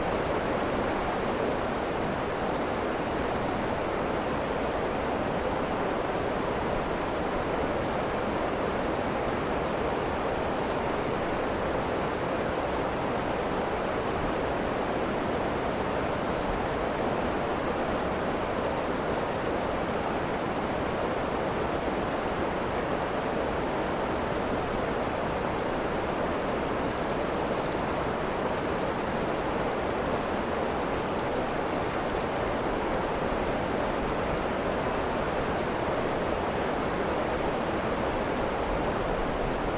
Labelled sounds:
Pearled Treerunner (Margarornis squamiger)
- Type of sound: song
- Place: PNN Chingaza, Sector monteredonde, Colombia
- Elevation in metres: 2800
- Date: 2005-06-19 16:20